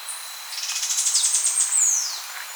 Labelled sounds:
Pacific Tuftedcheek (Pseudocolaptes johnsoni)
- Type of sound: song
- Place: PNN Tatamá - Cerro Montezuma, Colombia
- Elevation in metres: 1600
- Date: 2020-01-30 07:00